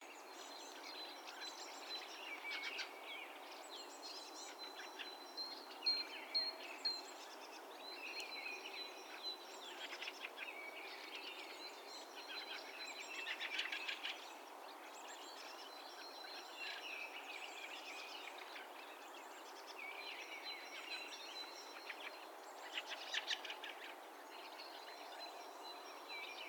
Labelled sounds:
Fieldfare (Turdus pilaris)
- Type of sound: call, subsong
- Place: Quadern, Thüringen, Vorarlberg, Austria
- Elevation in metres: 700
- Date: 2021-02-04 09:10